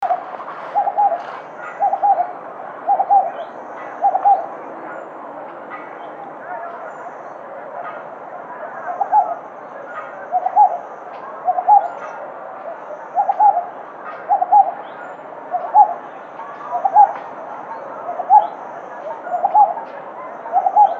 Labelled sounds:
Vinaceous Dove (Streptopelia vinacea)
- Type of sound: song
- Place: Sikasso, Sikasso, Sikasso Region, Mali
- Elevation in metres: 340
- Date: 2015-10-06 17:46
- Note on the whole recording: Urban fringe, not far from a water feeder canal to some farm fields